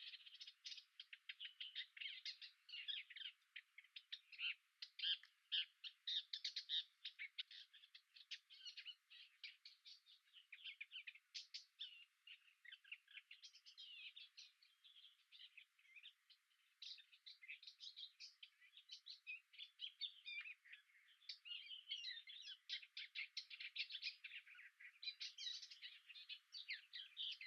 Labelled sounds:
Thick-billed Warbler (Arundinax aedon)
- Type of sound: subsong